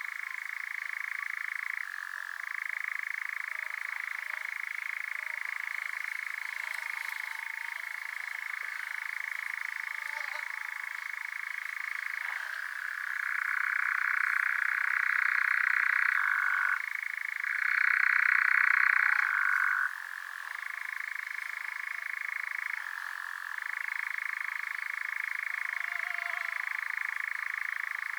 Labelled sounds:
European Nightjar (Caprimulgus europaeus)
- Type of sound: song